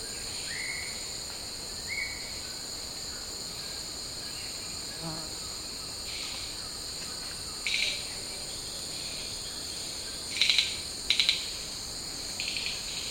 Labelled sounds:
Lawrence's Thrush (Turdus lawrencii)